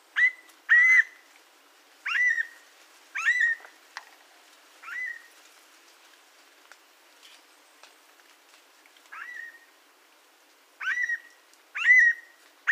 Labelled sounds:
Subtropical Cacique (Cacicus uropygialis)
- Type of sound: call